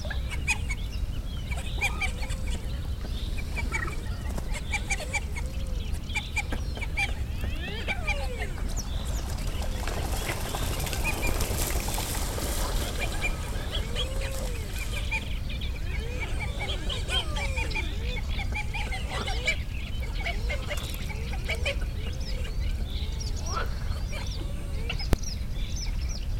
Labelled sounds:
Common Pochard (Aythya ferina)
- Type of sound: call